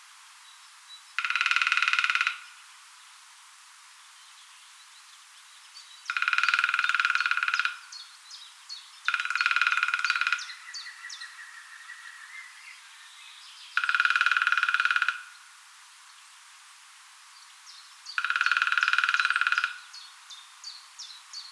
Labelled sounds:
Lesser Spotted Woodpecker (Dryobates minor)
- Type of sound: drumming